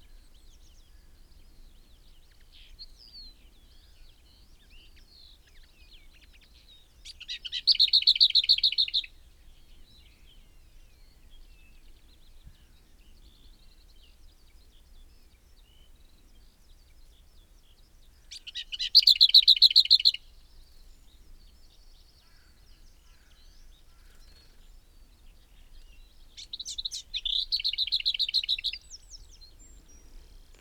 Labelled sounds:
Lesser Whitethroat (Curruca curruca)
- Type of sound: song